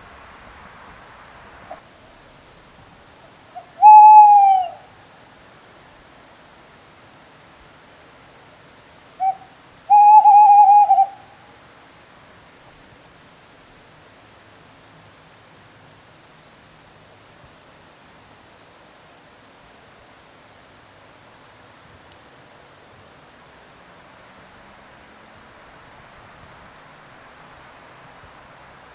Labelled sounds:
Tawny Owl (Strix aluco)
- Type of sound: call